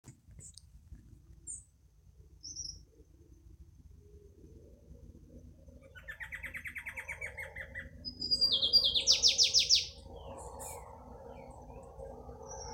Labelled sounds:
Flavescent Warbler (Myiothlypis flaveola)
- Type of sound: duet
- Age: adult
- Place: Araguari, Minas Gerais, Brazil
- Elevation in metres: 900
- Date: 2020-12-28 07:32
- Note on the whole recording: Habitat: Edge of dense Cerrado Behavior: Interspecific interaction between H. longirostris and M. flaveola Sex: M. flaveola sex was unkown (possibly a male); H. longistris was a male